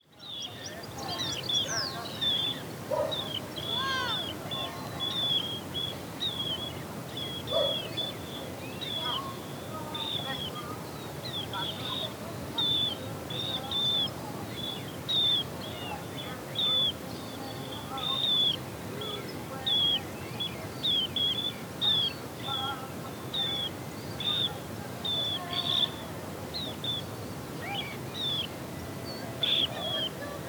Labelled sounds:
Dunlin (Calidris alpina)
- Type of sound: call
- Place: Salinas da Ribeira do Almargem, Tavira, Faro, Portugal
- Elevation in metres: 0
- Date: 2021-03-28 18:04